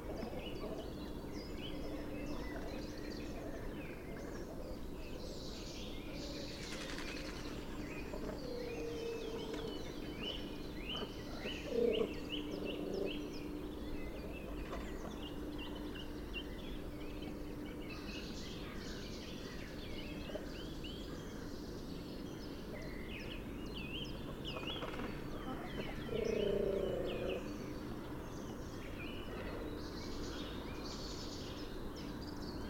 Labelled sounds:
Great Cormorant (Phalacrocorax carbo)
- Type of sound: call